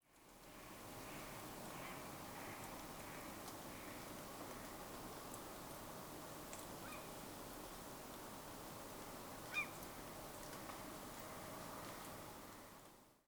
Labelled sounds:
Common Gull (Larus canus)
- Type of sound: nocturnal flight call
- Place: Bennebroek, Bloemendaal, Noord-Holland, Netherlands
- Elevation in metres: 0
- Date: 2024-03-18 01:30